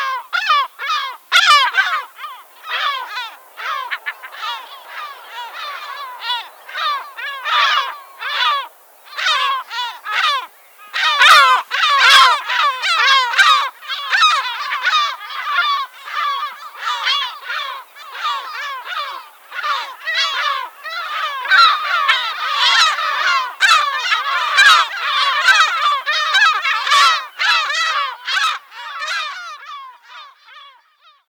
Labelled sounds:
Lesser Black-backed Gull (Larus fuscus)